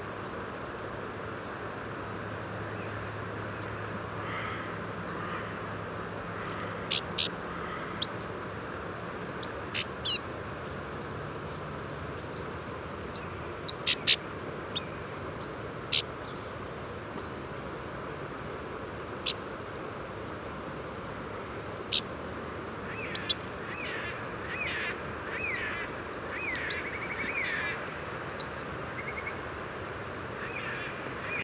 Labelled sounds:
Brown Thornbill (Acanthiza pusilla)
- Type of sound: call